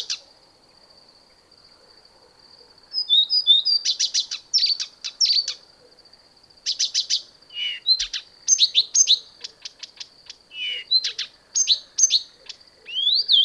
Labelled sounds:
Blyth's Reed Warbler (Acrocephalus dumetorum)
- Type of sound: song